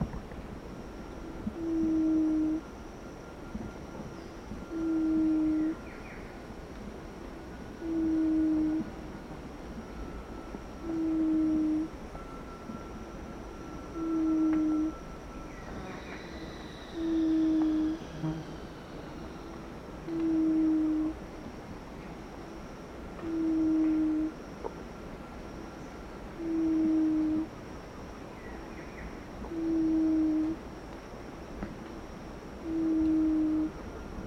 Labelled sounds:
Ruddy Quail-Dove (Geotrygon montana)
- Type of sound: song
- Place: San Joaquin (near Puerto Ustarez), Mamore, Departamento del Beni, Bolivia
- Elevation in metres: 140
- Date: 2022-01-29 07:31